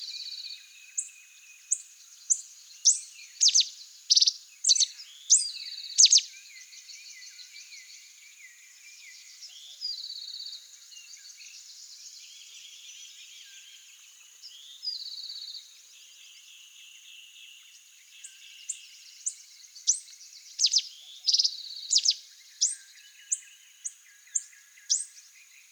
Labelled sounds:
Botteri's Sparrow (Peucaea botterii)
- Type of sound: call, subsong
- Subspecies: botterii
- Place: San Pablo Etla, San Pablo Etla, Oaxaca, Mexico
- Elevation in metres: 1600
- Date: 2023-05-05 07:27